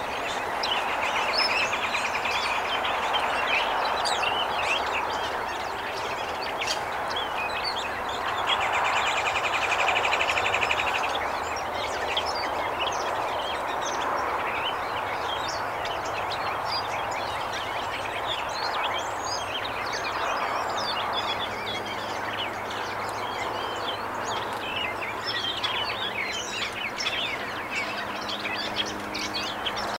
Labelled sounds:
Grey Catbird (Dumetella carolinensis)